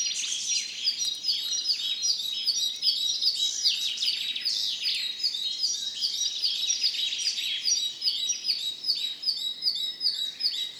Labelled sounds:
Great Tit (Parus major)
- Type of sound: song